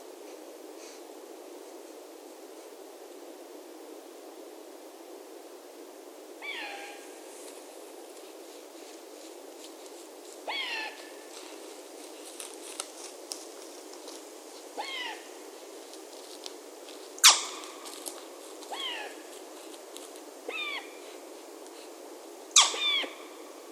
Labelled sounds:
Boreal Owl (Aegolius funereus)